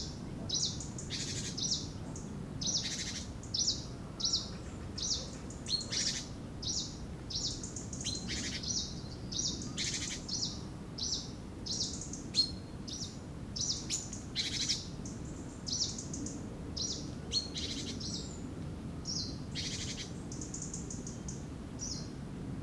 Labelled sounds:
Greenish Warbler (Phylloscopus trochiloides)
- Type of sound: call